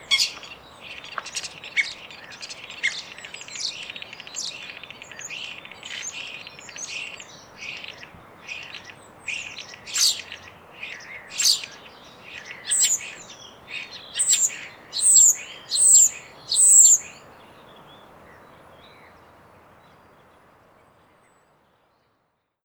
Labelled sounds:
Common Starling (Sturnus vulgaris)
- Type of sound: song